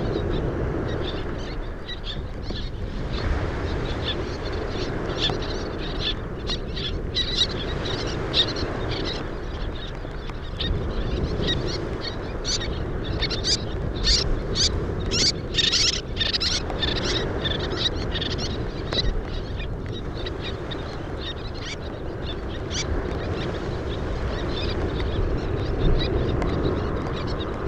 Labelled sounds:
Little Tern (Sternula albifrons)
- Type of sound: call